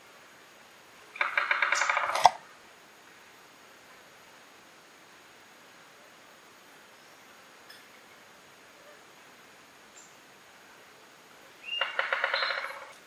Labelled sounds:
Lineated Woodpecker (Dryocopus lineatus)
- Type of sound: drumming
- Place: Silvânia, Goiás, Floresta Nacional de Silvânia., Brazil
- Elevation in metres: 950
- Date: 2022-03-11 9:55